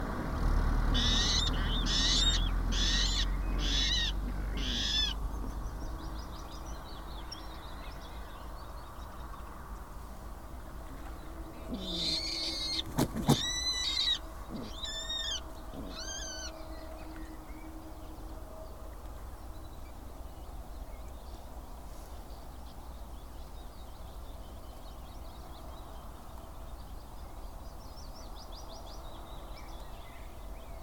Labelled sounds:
Water Rail (Rallus aquaticus)
- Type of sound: call
- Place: Loch Flemington, Highland Council, Scotland, United Kingdom
- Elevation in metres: 40
- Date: 2020-06-03 13:30
- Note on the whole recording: Calling from the reed c.10m away